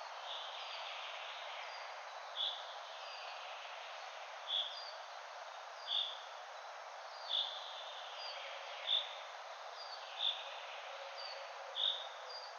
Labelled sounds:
Common Chaffinch (Fringilla coelebs)